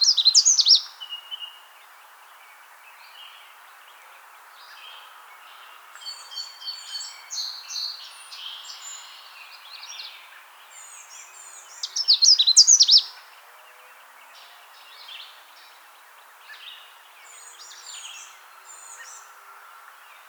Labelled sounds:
Canada Warbler (Cardellina canadensis)
- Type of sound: song